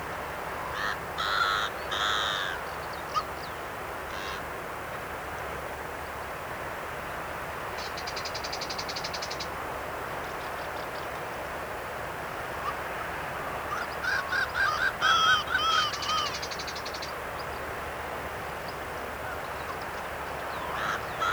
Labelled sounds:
Slender-billed Gull (Chroicocephalus genei)
- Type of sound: call, song
- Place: Arrondissement d'Arles (near Arles), Bouches-du-Rhone, Provence-Alpes-Côte d'Azur, France
- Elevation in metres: 0
- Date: 2022-04-06 06:00